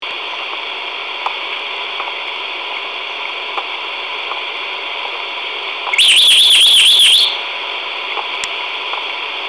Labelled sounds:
Grey-bellied Wren-Babbler (Spelaeornis reptatus)
- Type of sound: call
- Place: Putao Township (near Hpansak), Putao, Kachin, Myanmar
- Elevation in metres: 1300
- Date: 2011-01-27 14:00